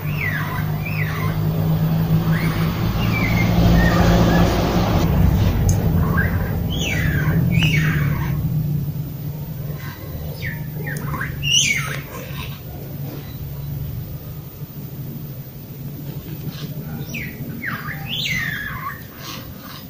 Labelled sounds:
Satin Bowerbird (Ptilonorhynchus violaceus)
- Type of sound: song